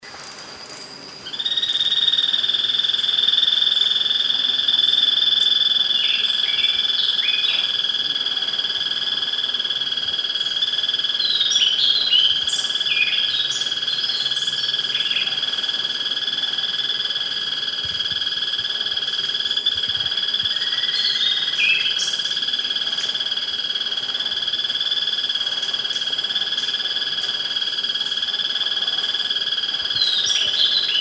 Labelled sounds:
Santa Marta Tapaculo (Scytalopus sanctaemartae)
- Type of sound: song
- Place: RNA El Dorado, Sierra de Santa Marta, Magdalena, Colombia
- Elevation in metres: 2000
- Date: 2014-03-25 07:00